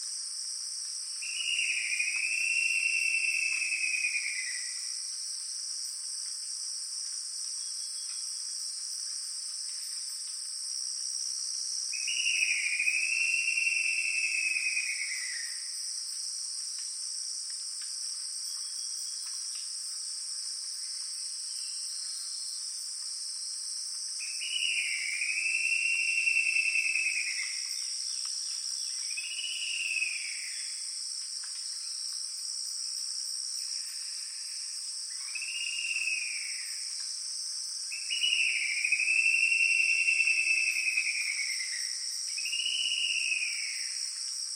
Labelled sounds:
Yellow-billed Kingfisher (Syma torotoro)
- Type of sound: song
- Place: Kota Waisai, Kabupaten Raja Ampat, Papua Barat, Indonesia
- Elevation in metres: 30
- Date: 2017-09-05 09:00